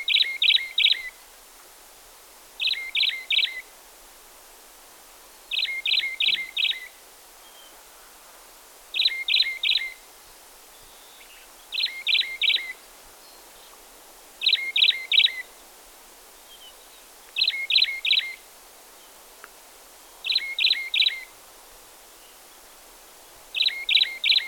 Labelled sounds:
Juniper Titmouse (Baeolophus ridgwayi)
- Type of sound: song